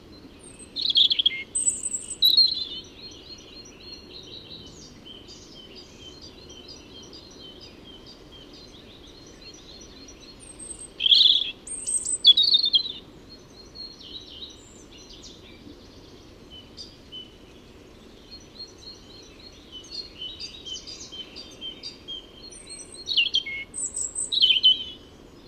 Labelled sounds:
European Robin (Erithacus rubecula)
- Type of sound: song
- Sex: male
- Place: Wassenaar, Wassenaar, Zuid-Holland, Netherlands
- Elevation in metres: 10
- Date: 2020-05-22 06:33